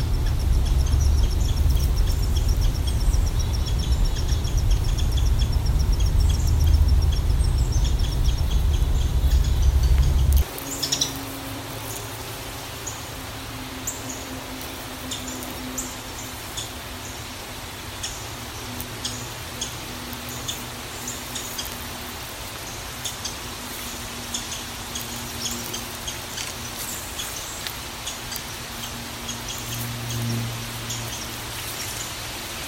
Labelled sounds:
Winter Wren (Troglodytes hiemalis)
- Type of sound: call